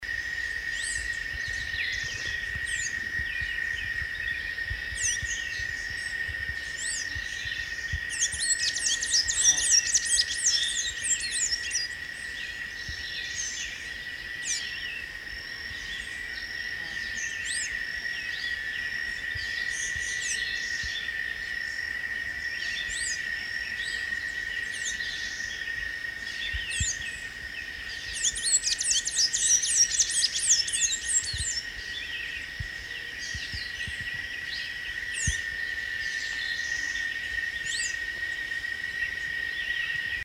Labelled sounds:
Blue-grey Tanager (Thraupis episcopus)
- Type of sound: call, song
- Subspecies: cana
- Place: Magdalena: San Lorenzo ridge, Sierra Nevada de Santa Marta, Colombia
- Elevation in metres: 1225
- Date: 2007-02-25 06:05